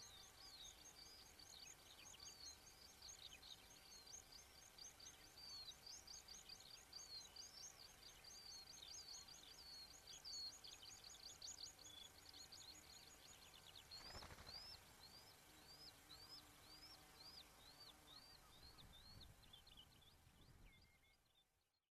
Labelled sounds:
Common Redshank (Tringa totanus)